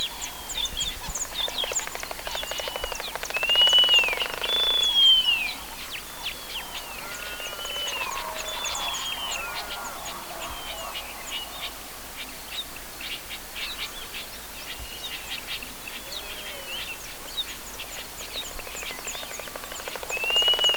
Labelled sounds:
Cape Clapper Lark (Mirafra apiata)
- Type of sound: flight call, song
- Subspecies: marjoriae
- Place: Malgas Farm Loop, Overberg District Municipality, Western Cape, South Africa
- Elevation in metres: 90
- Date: 2017-11-18 06:00